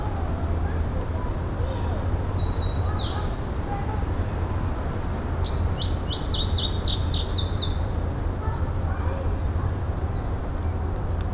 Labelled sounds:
Indigo Bunting (Passerina cyanea)
- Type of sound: song
- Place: Thorold, Niagara Regional Municipality, Ontario, Canada
- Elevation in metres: 160
- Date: 2016-05-13 03:00